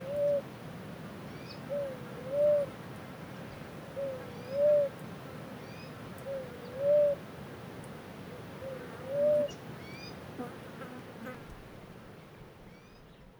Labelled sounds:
Namaqua Dove (Oena capensis)
- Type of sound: song
- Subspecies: capensis
- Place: Lompoul, Louga Region, Senegal
- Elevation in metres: 20
- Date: 2017-03-10 18:30
- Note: Missed out on first couple of notes